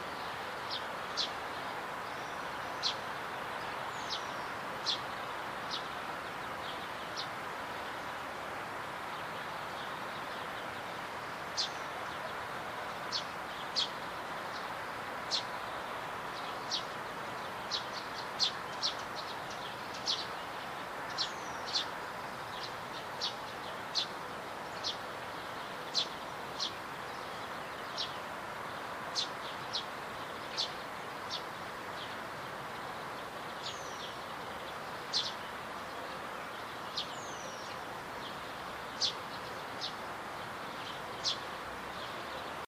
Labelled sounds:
Eurasian Tree Sparrow (Passer montanus)
- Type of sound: call